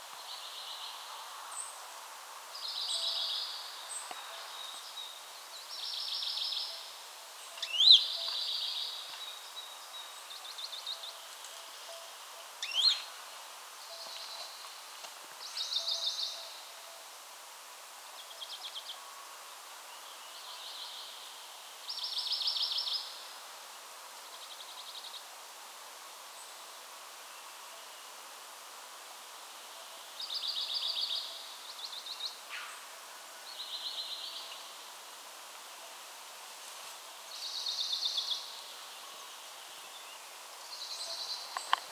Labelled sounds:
Western Bonelli's Warbler (Phylloscopus bonelli)